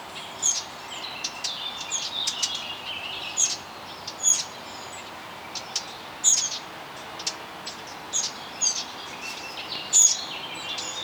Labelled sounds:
Eurasian Blackcap (Sylvia atricapilla)
- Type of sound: begging call